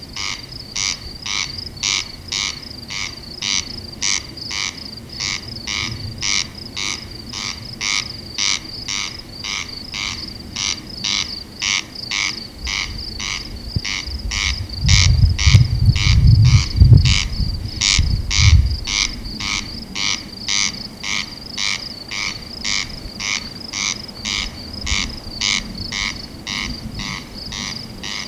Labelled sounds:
Corn Crake (Crex crex)
- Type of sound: song